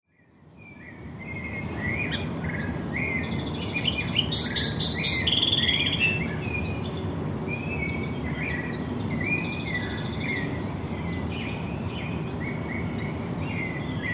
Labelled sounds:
Song Sparrow (Melospiza melodia)
- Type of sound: song
- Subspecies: mexicana
- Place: Álvaro Obregón, Ciudad de México, Mexico
- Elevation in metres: 2300
- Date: 2022-03-16 06:22
- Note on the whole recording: Stereo-recorded (WAV) on a Redmi Note 10S smartphone. Other birds can be heard in the background. Being an urban specimen, I deliberately did not filter out the city background noise. Volume gain applied. This specimen is the same one as in other of my recordings, I call it Quino. Quino likes to come to a neighbor's same tree and at about the same time every morning (based on the amount of light, I guess). This recording is a "full Quino show": 15 phrases. It starts a few seconds before Quino arrives at the tree and begins to sing and ends when it finally flies away. Distance from bird to recording device: aprox. 3 m